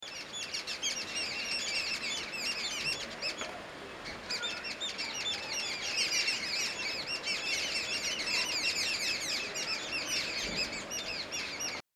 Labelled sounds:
Jungle Babbler (Argya striata)
- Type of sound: call, song
- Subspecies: striata
- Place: Durgapur, Bardhaman, West Bengal, India
- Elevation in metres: 80
- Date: 2013-03-17 12:30